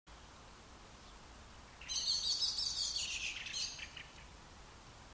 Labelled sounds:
Common Blackbird (Turdus merula)
- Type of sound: alarm call
- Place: universidad pablo olavide, sevilla, andalucía, Spain
- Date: 2015-10-30